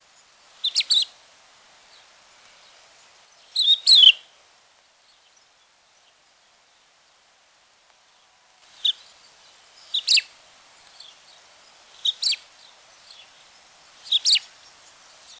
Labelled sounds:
Crested Lark (Galerida cristata)
- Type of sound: call
- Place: Località Poderone, Magliano in Toscana, Grosseto, Italy
- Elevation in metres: 130
- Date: 2004-06-06 11:00
- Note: Perched on a big stone in a cultivated land